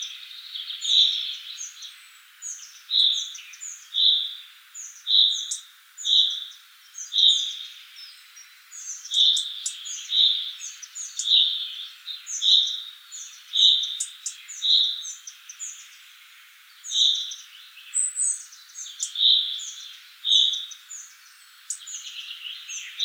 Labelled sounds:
Spotted Flycatcher (Muscicapa striata)